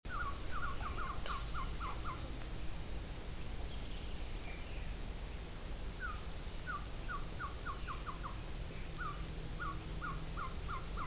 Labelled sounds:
Blackish-grey Antshrike (Thamnophilus nigrocinereus)
- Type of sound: song
- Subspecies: cinereoniger
- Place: Inírida, Guainía, Colombia
- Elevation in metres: 100
- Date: 2017-02-15 11:30